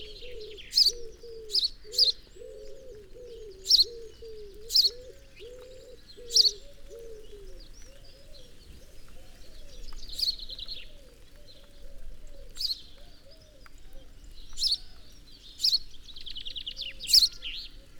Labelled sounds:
Eurasian Tree Sparrow (Passer montanus)
- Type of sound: call